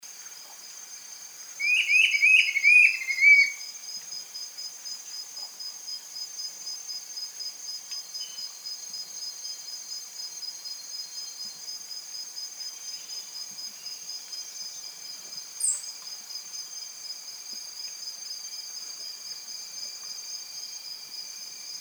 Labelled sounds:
Brown-billed Scythebill (Campylorhamphus pusillus)
- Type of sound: song
- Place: RNA Arrierito Antioqueño, Anorí, Antioquia, Colombia
- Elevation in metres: 1800
- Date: 2017-01-23 17:30